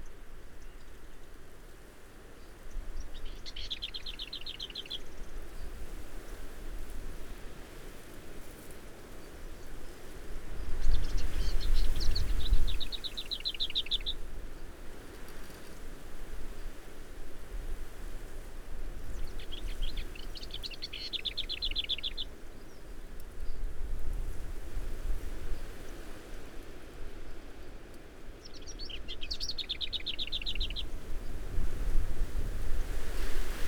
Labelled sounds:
Lesser Whitethroat (Curruca curruca)
- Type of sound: song